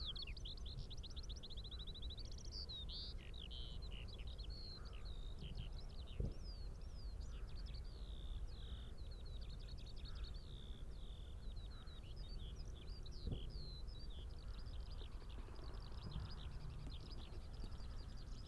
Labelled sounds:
Eurasian Skylark (Alauda arvensis)
- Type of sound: song